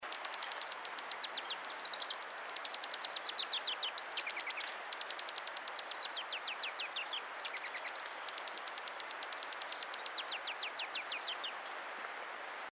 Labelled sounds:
Andean Hillstar (Oreotrochilus estella)
- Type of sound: call
- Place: Middle Cerro Tunari, Cochabamba dept., Bolivia
- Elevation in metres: 3400
- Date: 2014-09-13 09:00
- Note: Agitated chase calls in response to playback from a female-plumaged bird perched within 1.5m of ground amid flowering bushes on steep slope in semi-arid montane growth with scattered agricultural plots